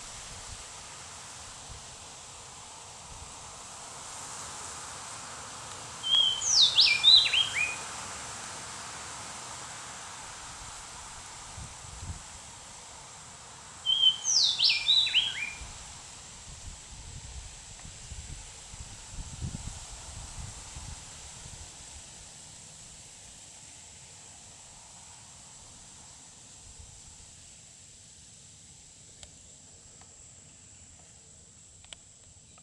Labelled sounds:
Spot-breasted Wren (Pheugopedius maculipectus)
- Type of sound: song